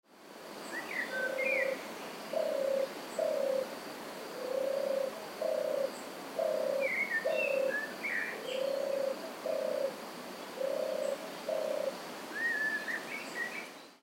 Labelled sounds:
European Turtle Dove (Streptopelia turtur)
- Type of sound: song
- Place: Payzac, Dordogne, Aquitaine, France
- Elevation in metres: 260
- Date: 2015-05-22 20:05